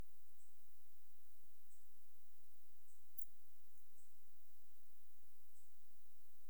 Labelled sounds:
Striated Bush-cricket (Pachytrachis striolatus)
- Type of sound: ? calling song
- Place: Friaul, Medeazza (45°44'N, 13°45'E), 3 ix 2013, coll. Martina Heller, location:, Italy
- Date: 2013-09-11